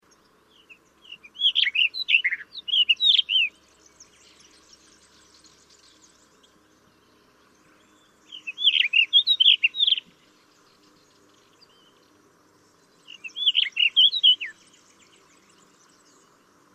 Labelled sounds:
Blue Rock Thrush (Monticola solitarius)
- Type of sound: song
- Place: Torrent La Salut, Collbató, Catalunya, Spain
- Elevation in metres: 330
- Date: 2012-04-21 7:40